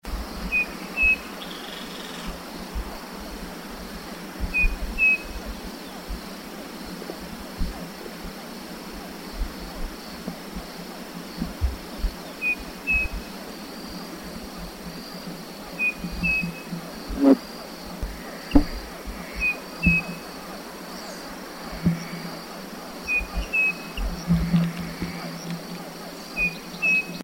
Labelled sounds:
Striped Cuckoo (Tapera naevia)
- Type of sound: song
- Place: Cafelândia, São Paulo, Brazil
- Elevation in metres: 480
- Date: 2010-11-30 17:30